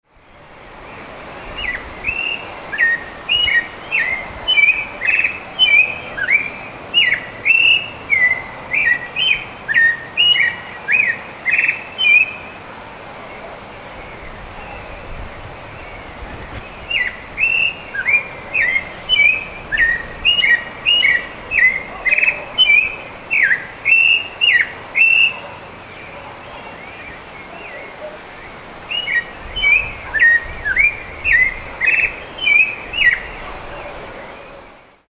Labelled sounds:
Clay-colored Thrush (Turdus grayi)
- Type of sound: song
- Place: Santa Ana, San Jose, Costa Rica
- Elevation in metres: 920
- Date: 2009-03-25 04:38